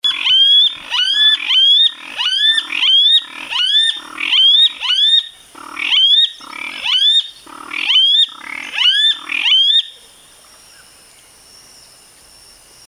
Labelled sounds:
Blackish Rail (Pardirallus nigricans)
- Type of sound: call
- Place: Reserva Ecológica de Guapi Açu (REGUA), RJ, Brazil
- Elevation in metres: 40
- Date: 2017-09-19 10:00
- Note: From dense marsh vegetation about 30ft away. Presumed to be a duet between a pair